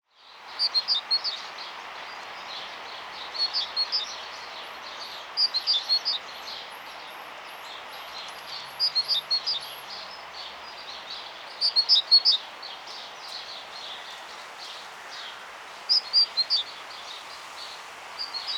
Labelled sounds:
Great Tit (Parus major)
- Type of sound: song, low intensity song
- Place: Saintes, Charente-Maritime, Nouvelle-Aquitaine, France
- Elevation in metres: 10
- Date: 2023-01-24 08:45